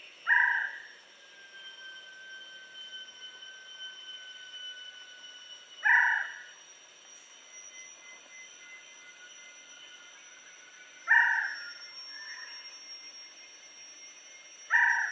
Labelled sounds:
Malayan Banded Pitta (Hydrornis irena)